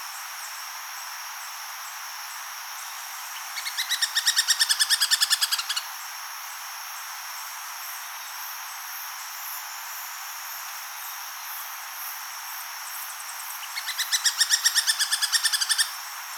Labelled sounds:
Rufous-tailed Foliage-gleaner (Anabacerthia ruficaudata)
- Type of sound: song
- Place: Napo: V.Sumaco: 1 km S "Wild Sumaco Lodge", Ecuador
- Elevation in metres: 1500
- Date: 2017-10-19 16:30
- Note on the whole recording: with a mixed flock